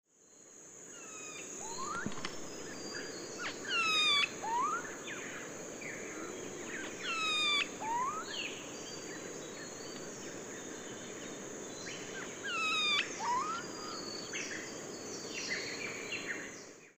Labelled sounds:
Mao (Gymnomyza samoensis)
- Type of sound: song
- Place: Upolu, Vaisigano Valley, Western Samoa
- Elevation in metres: 600
- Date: 2012-07-17 08:32